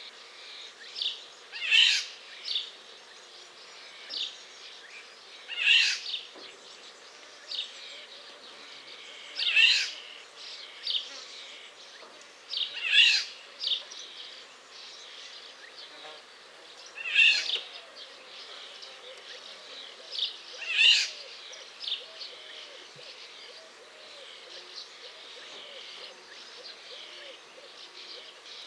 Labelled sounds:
Eurasian Golden Oriole (Oriolus oriolus)
- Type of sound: call